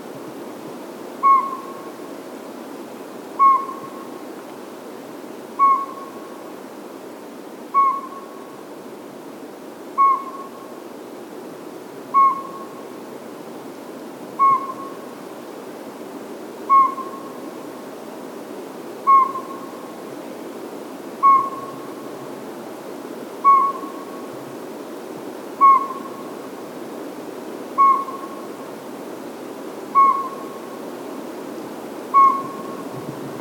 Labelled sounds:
Northern Pygmy Owl (Glaucidium californicum)
- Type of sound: song